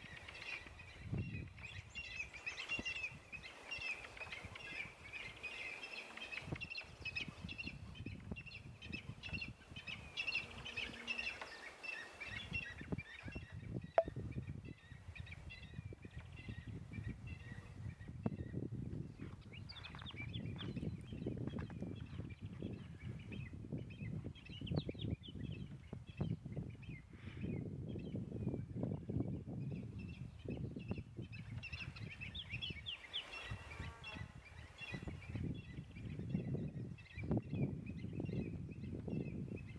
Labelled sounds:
Orange River Francolin (Scleroptila gutturalis)
- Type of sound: song